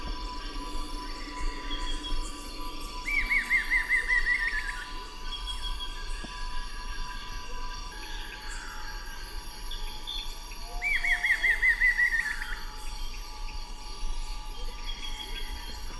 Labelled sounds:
Buff-throated Woodcreeper (Xiphorhynchus guttatus)
- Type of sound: dawn song
- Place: Bolpebra (near Centro), Nicolas Suarez, Departamento de Pando, Bolivia
- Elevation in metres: 280
- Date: 2021-10-10 05:55
- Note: Natural calls, the calls were originally about 35 seconds about apart. Dante Buzetti helped to identify these calls